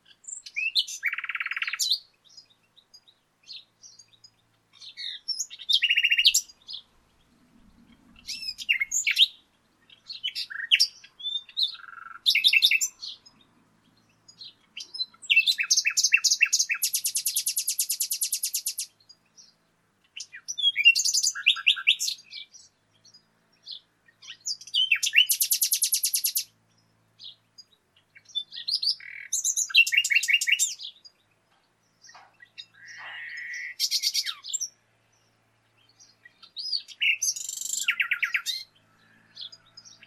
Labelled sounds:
Common Nightingale (Luscinia megarhynchos)
- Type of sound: song